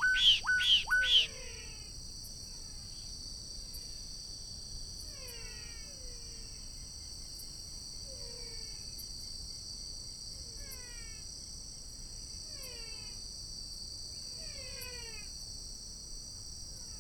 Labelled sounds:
Black-capped Donacobius (Donacobius atricapilla)
- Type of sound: song